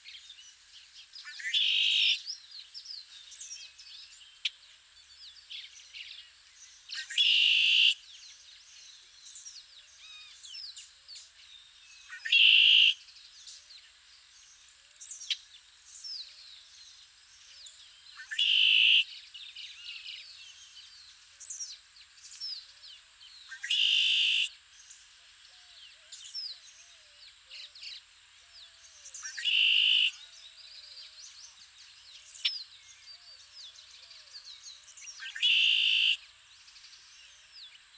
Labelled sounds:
Red-winged Blackbird (Agelaius phoeniceus)
- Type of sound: song